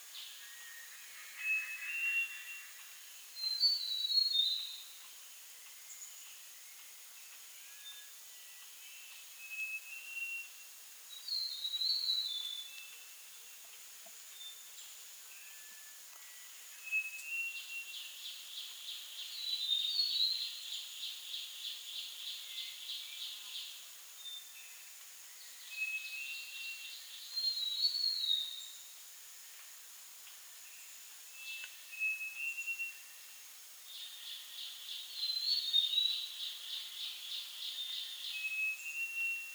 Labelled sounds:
Uganda Woodland Warbler (Phylloscopus budongoensis)
- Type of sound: call